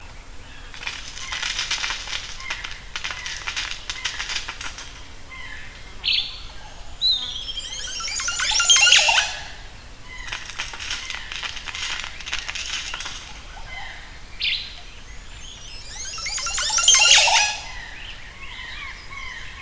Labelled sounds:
Montezuma Oropendola (Psarocolius montezuma)
- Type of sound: song
- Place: La Jungla, Los Tuxtlas, Vera Cruz, Mexico
- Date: 2003-04-06 13:00
- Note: ID certainty 100%. (Archiv. tape 161 side B track 19 seq. A)